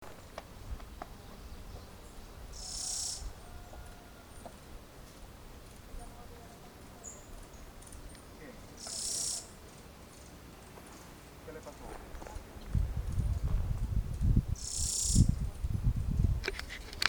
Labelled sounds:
Crescent-chested Warbler (Oreothlypis superciliosa)
- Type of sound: call
- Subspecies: parva
- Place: Montaña de Izopo, Francisco Morazán, Honduras
- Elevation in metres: 1600
- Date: 2017-02-25 09:00